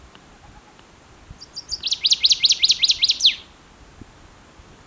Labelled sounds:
Northern Waterthrush (Parkesia noveboracensis)
- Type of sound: song
- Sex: male
- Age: adult
- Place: Tall Shrubs between Pump 3 and Oil Spill Hill, United States
- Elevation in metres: 380
- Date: 2022-06-09 14:00